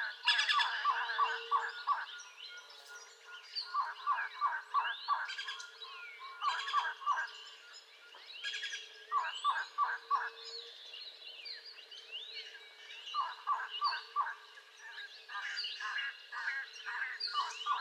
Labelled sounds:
Elegant Trogon (Trogon elegans)
- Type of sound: song